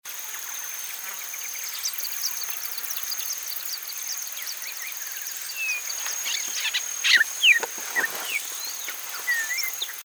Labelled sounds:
Long-tailed Reed Finch (Donacospiza albifrons)
- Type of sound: call
- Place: Estancia El Cutal, Beni Dept, Bolivia
- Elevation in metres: 150
- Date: 2013-09-07 07:30
- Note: Distant chatter from a trio (two adults with fledged young) in open grass savanna with a few small shrubs scattered about